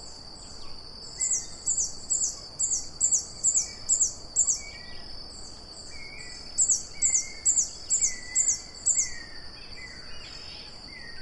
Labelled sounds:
White-chinned Sapphire (Chlorestes cyanus)
- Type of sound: song